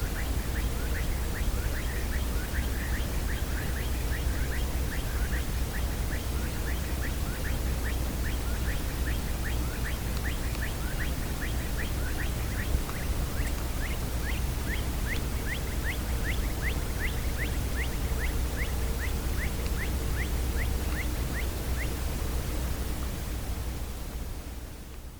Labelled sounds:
Stone Partridge (Ptilopachus petrosus)
- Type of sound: song